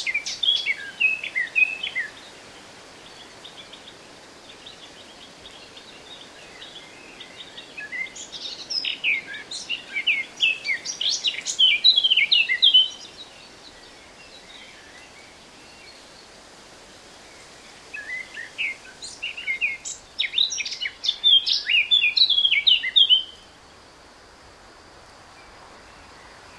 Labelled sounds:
Eurasian Blackcap (Sylvia atricapilla)
- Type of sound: song